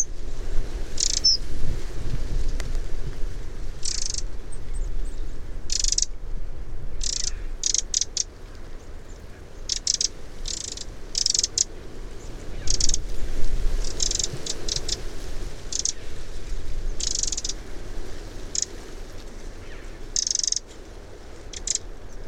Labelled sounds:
Eurasian Wren (Troglodytes troglodytes)
- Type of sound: alarm call